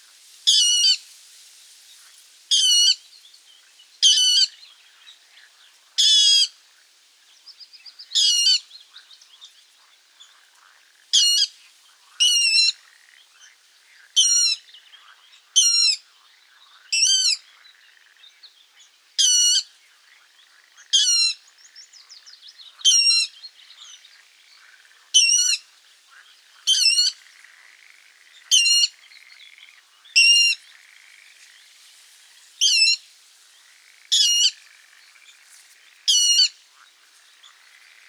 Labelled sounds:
Water Rail (Rallus aquaticus)